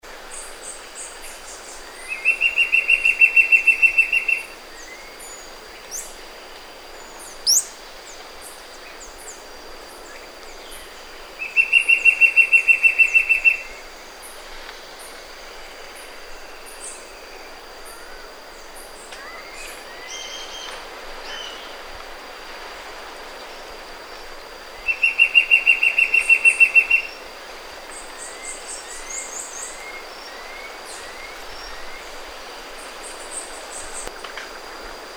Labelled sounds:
East Amazonian Fire-eye (Pyriglena leuconota)
- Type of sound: canto
- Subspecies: pernambucensis
- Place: Mata do Pau Ferro, Areia-PB, Paraíba, Brazil
- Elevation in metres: 550
- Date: 2014-10-14 06:35
- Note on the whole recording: habitat:Mata Atlântica; recorder:Sony PCM-M10; microphone:Sennheiser ME-066; volume setting:??; weather:Ensolarado